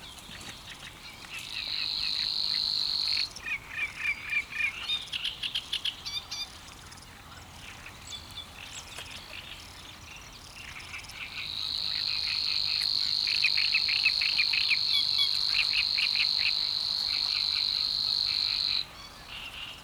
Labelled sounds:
Savi's Warbler (Locustella luscinioides)
- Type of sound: song
- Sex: male
- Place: La Garde, Var, Provence-Alpes-Côte d'Azur, France
- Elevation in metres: 20
- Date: 2023-05-13 20:30